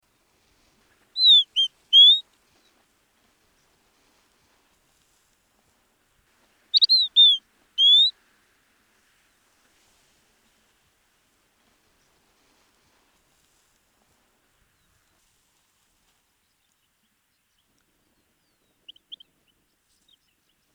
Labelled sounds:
Chocolate-vented Tyrant (Neoxolmis rufiventris)
- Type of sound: call, song
- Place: Pali Aike entrance road, XII Region, Chile
- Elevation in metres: 150
- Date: 2012-11-11 09:45
- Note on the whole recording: natural vocalization; songs from one of a pair sitting on a tussock in grassy Patagonian steppe. Also a few calls from the same bird, and a couple of quieter calls from the other of the pair nearby